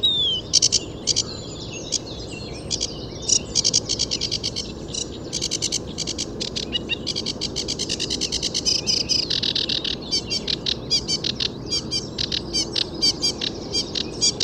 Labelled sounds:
Sedge Warbler (Acrocephalus schoenobaenus)
- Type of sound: song